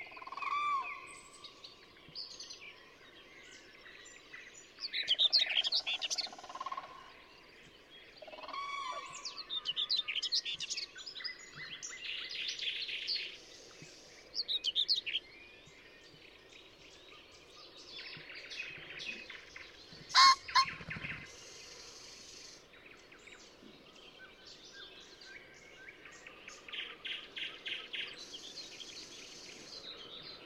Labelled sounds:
Common Whitethroat (Curruca communis)
- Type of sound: song